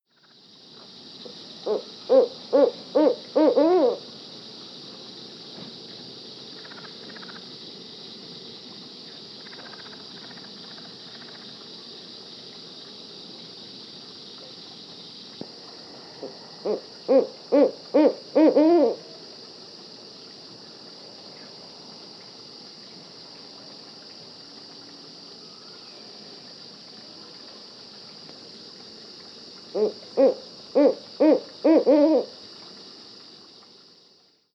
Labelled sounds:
Barred Owl (Strix varia)
- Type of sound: song
- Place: Plauche camp, Plaucheville, Avoyelles Parish, Louisiana, United States
- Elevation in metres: 10
- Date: 2017-03-31 21:10
- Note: combined recording; Field Number: LA2017 JRS 04 & LA2017 JRS 05 & LA2017 JRS 06